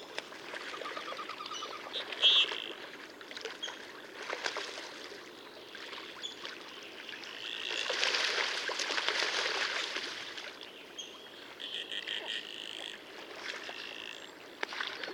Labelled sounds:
Common Goldeneye (Bucephala clangula)